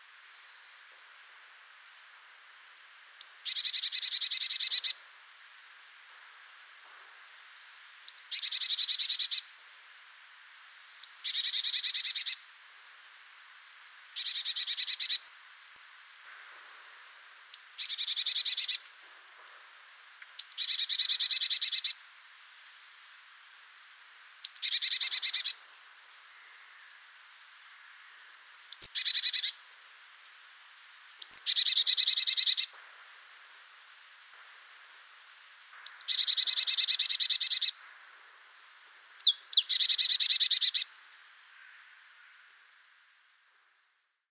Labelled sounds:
Marsh Tit (Poecile palustris)
- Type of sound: alarm call